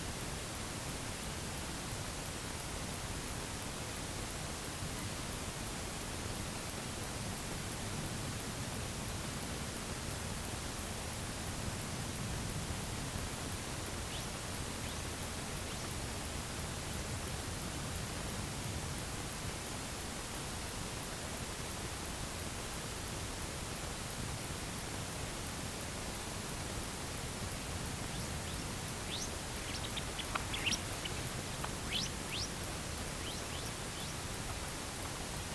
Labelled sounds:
Mandarin Duck (Aix galericulata)
- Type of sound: song